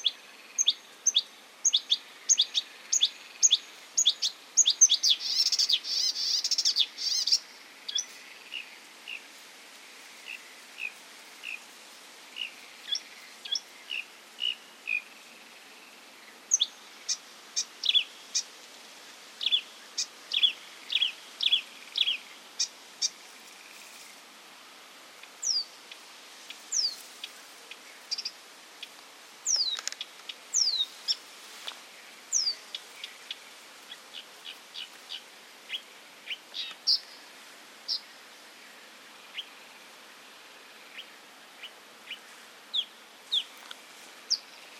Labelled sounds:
Marsh Warbler (Acrocephalus palustris)
- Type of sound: song